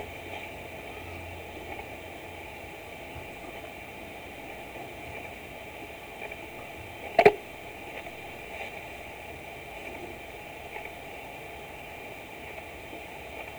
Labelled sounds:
Poecilimon martinae